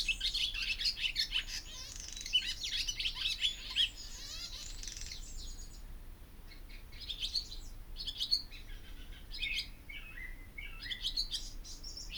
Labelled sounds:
Barn Swallow (Hirundo rustica)
- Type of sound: song